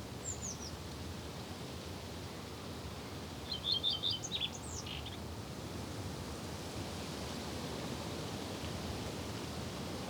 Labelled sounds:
Common Redstart (Phoenicurus phoenicurus)
- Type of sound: song